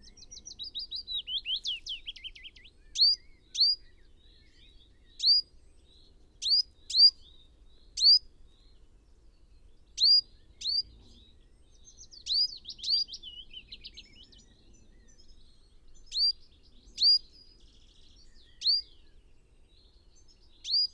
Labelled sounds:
Coal Tit (Periparus ater)
- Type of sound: call